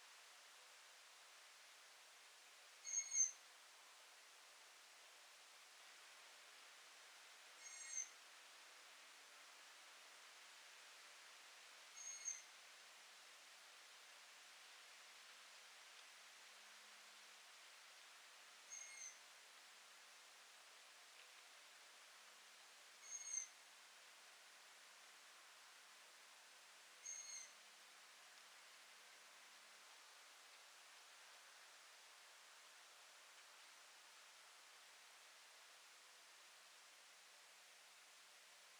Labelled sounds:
Long-eared Owl (Asio otus)
- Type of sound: call